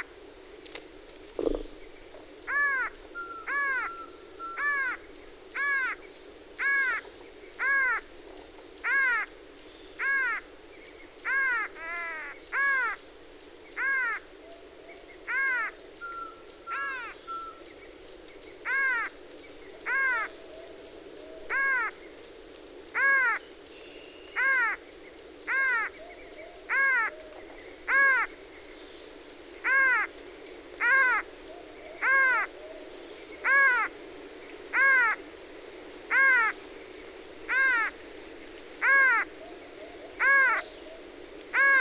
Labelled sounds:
Variable Antshrike (Thamnophilus caerulescens)
- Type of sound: call